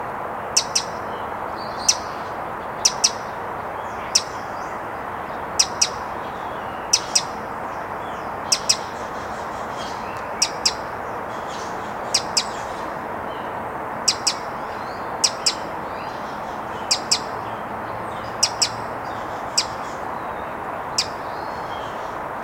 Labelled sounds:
Pacific Wren (Troglodytes pacificus)
- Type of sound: call
- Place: Reichmuth Park, Sacramento, Sacramento County, California, United States
- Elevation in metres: 0
- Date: 2016-12-19 09:00